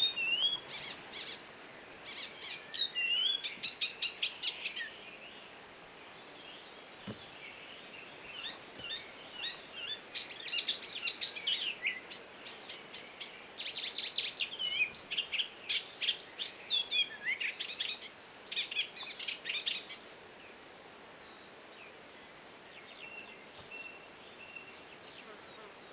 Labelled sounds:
Icterine Warbler (Hippolais icterina)
- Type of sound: song